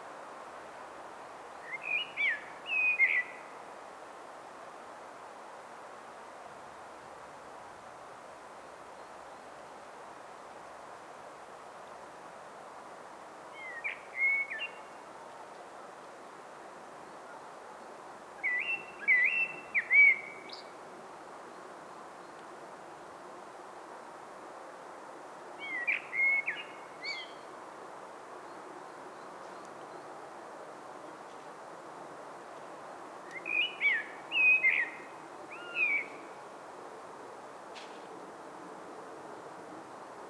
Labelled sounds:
Common Blackbird (Turdus merula)